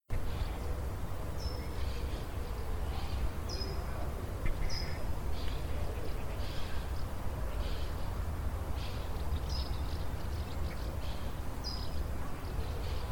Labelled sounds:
Short-toed Treecreeper (Certhia brachydactyla)
- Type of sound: call
- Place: Baix Camp (near Cambrils), Tarragona, Catalunya, Spain
- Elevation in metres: 0
- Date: 2020-07-29 09:00
- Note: +dB; very hot morning at approx 26 degrees C; clear skies